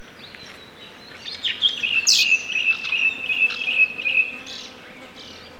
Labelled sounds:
Black-chinned Honeyeater (Melithreptus gularis)
- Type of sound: song
- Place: Genowlan Rd, Glen Alice, New South Wales, Australia
- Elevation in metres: 320
- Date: 2013-10-16 09:00